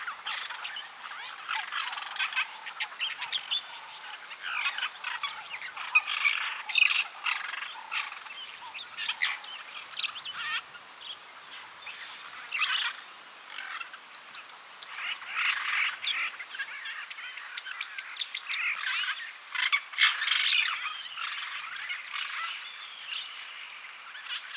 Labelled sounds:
Ashy Starling (Lamprotornis unicolor)
- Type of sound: song